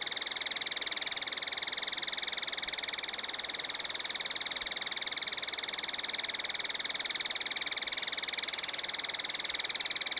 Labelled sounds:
Trilling Tapaculo (Scytalopus parvirostris)
- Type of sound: song